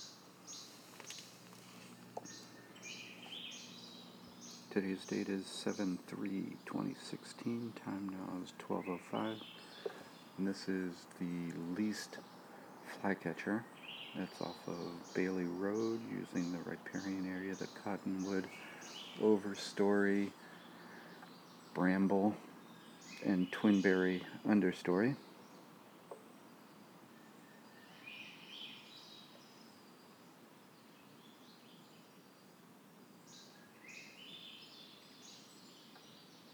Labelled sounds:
Least Flycatcher (Empidonax minimus)
- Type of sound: song